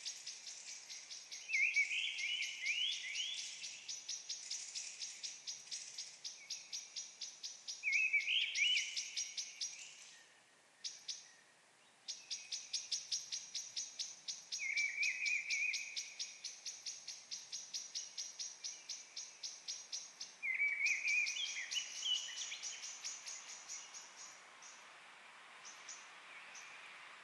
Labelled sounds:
Mistle Thrush (Turdus viscivorus)